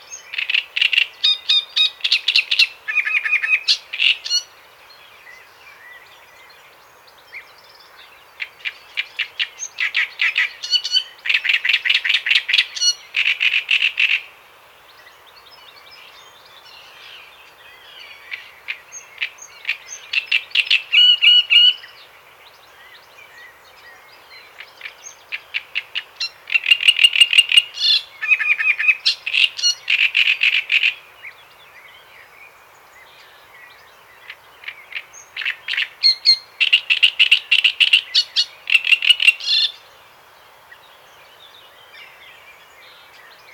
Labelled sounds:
Great Reed Warbler (Acrocephalus arundinaceus)
- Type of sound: song